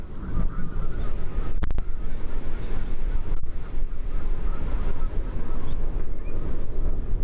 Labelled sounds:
European Rock Pipit (Anthus petrosus)
- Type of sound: flight call
- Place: Nummer Een, Nummer Een (near Hoofdplaat), Sluis, Zeeland, Netherlands
- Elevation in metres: 0
- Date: 2023-12-17 11:00